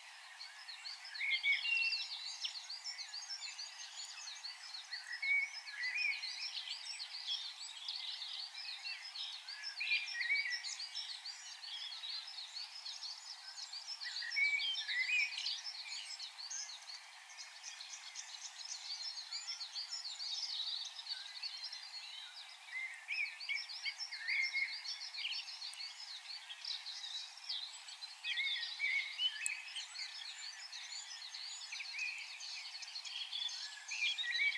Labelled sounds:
Common Blackbird (Turdus merula)
- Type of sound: song